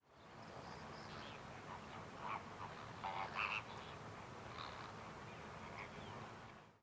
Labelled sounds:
Greater Flamingo (Phoenicopterus roseus)
- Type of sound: call
- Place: Tagus Estuary Nature Reserve (near Samora Correia), Benavente, Santarém, Portugal
- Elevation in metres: 0
- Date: 2021-08-01 08:30